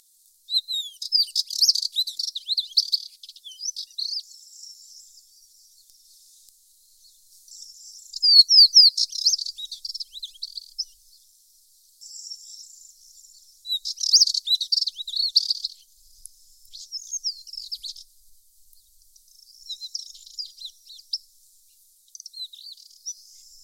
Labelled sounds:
Spectacled Warbler (Curruca conspicillata)
- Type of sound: song
- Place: Poggiorsini, Città Metropolitana di Bari, Puglia, Italy
- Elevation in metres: 500
- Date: 2016-04-23 10:00